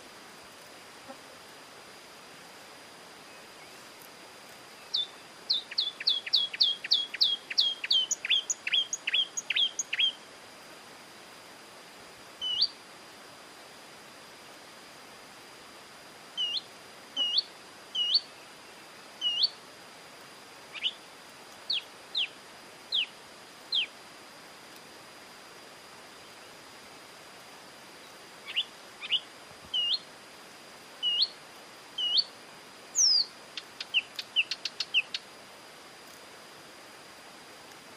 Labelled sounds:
Marsh Warbler (Acrocephalus palustris)
- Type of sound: song